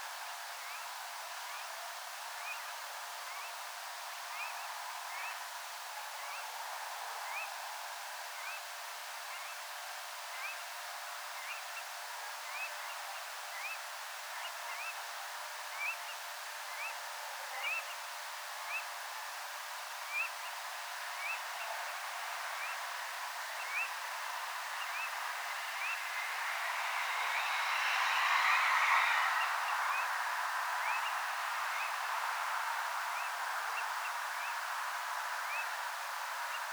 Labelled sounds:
Red Knot (Calidris canutus)